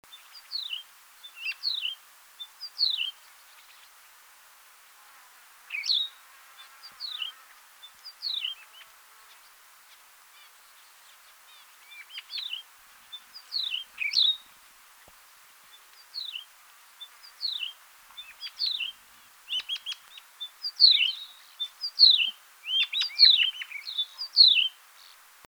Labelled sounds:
Chirruping Wedgebill (Psophodes cristatus)
- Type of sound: song
- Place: Strezlecki Track, nr Hawker, Flinders Ranges, South Australia, Australia
- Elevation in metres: 280
- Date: 2014-10-25 18:21